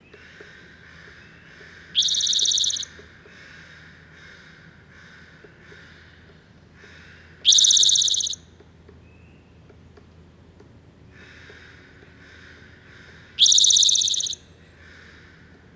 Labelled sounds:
Spotted Towhee (Pipilo maculatus)
- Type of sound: call
- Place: Porpoise Bay (near Sechelt), Sunshine Coast Regional District, British Columbia, Canada
- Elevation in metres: 30
- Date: 2000-07-19 05:00